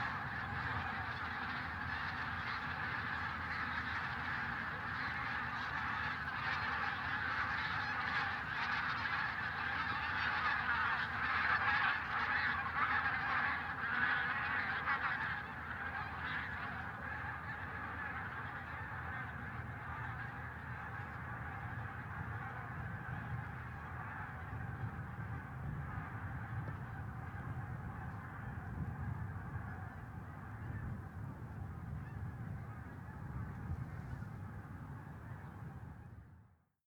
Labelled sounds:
Tundra Bean Goose (Anser serrirostris)
- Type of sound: flight call